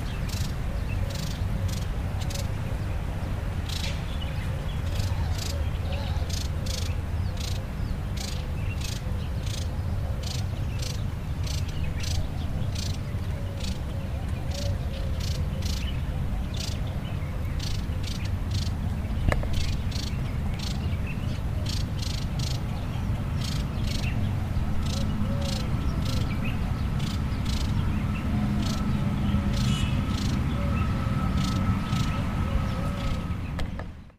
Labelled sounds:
Eastern Olivaceous Warbler (Iduna pallida)
- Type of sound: call